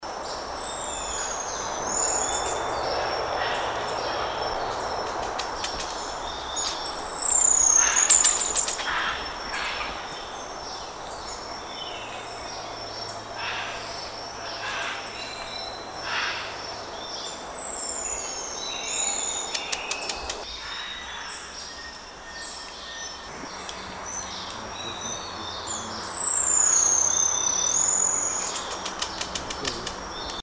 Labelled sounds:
Golden-crowned Spadebill (Platyrinchus coronatus)
- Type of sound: call, song
- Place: Carara National Park, Puntarenas Province, Costa Rica
- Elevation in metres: 20
- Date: 2014-01-19 09:30